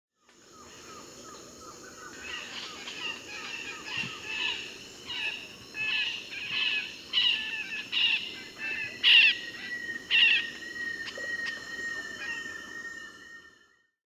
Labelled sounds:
Sapphire-rumped Parrotlet (Touit purpuratus)
- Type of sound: call flight
- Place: Colakreek, Para, Suriname
- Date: 2014-03-22 07:30